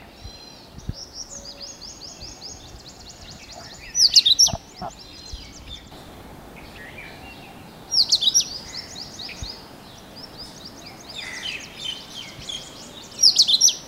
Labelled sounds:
Indian Robin (Copsychus fulicatus)
- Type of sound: song